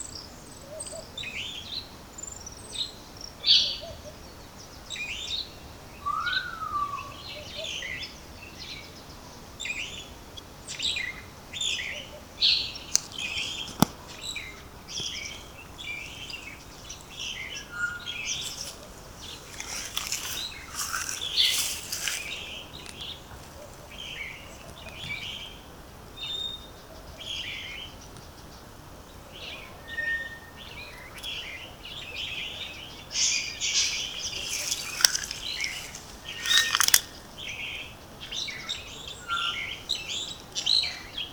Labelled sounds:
Yellow-billed Shrike (Corvinella corvina)
- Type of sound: call, song
- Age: adult
- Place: Gwarinpa (near Abuja), Abuja Municipal Area Council, Federal Capital Territory, Nigeria
- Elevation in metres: 480
- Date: 2020-11-25 08:30